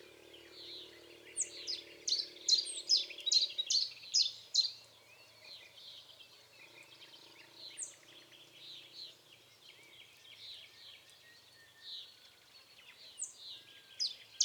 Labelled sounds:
Common Chiffchaff (Phylloscopus collybita)
- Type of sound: song